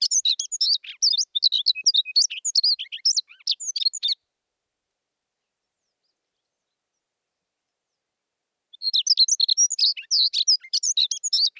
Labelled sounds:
Himalayan Rubythroat (Calliope pectoralis)
- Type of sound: song